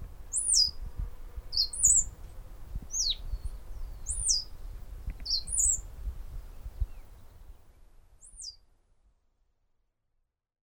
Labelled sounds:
Grey-browed Brushfinch (Arremon assimilis)
- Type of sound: song